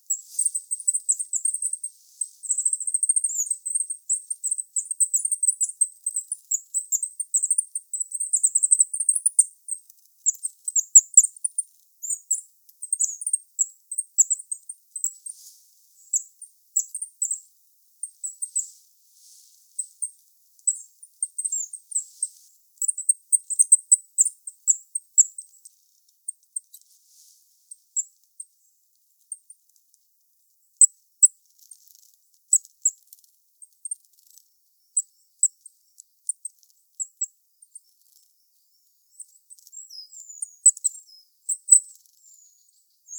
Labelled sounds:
Goldcrest (Regulus regulus)
- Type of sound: call, song
- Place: Stribugliano, Grosseto, Tuscany, Italy
- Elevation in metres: 1000
- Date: 2016-11-04 07:00